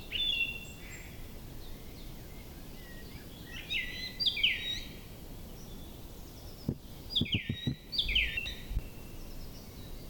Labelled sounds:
Song Thrush (Turdus philomelos)
- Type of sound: song